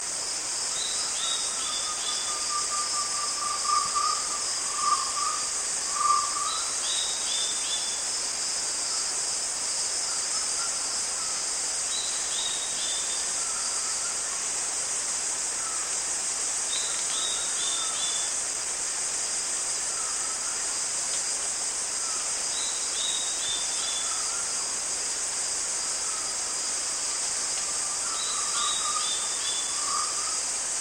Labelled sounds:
Green-legged Partridge (Tropicoperdix chloropus)
- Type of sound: song
- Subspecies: merlini
- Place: Vu Qang, Ha Tinh Province, Vietnam
- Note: Previously published on AVoCet as AV4837. Certainty: 100%. ID determined by: not specifically indicated; recordist normally sees birds recorded and indicates if any question; similar to XC 35886 from Vietnam. GPS: Threatened Birds of Asia. Recorded 08-12 Jun 1994